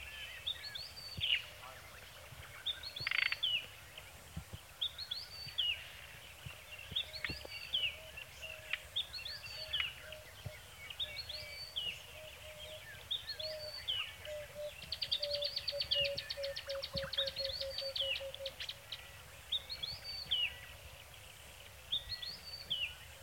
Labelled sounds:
White-browed Scrub Robin (Cercotrichas leucophrys)
- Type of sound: song
- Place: Usambara foothills, Mtae, Tanzania
- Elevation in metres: 750
- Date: 2011-12-08 07:00
- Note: Transcribed: "titi-dee'dee'-dah" continous singing. Shrub near dry riverbed in the foothills of Usambara Mts. Thanks a lot for help from James Bradley, David Moyer and Brian Finch for nailing this one, the similarity to Crombec spp. created some discussion. Zoom H4n and Rode Video-mic